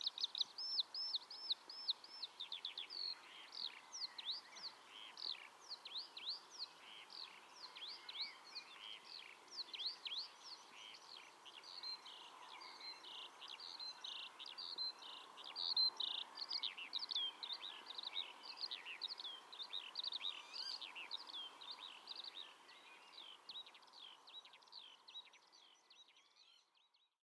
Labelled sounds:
Eurasian Skylark (Alauda arvensis)
- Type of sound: song